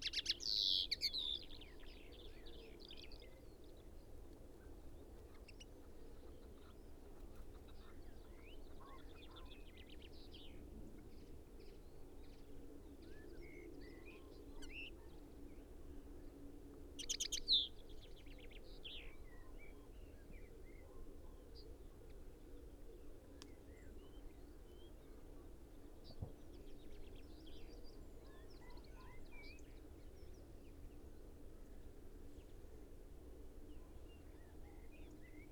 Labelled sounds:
Common Linnet (Linaria cannabina)
- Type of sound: song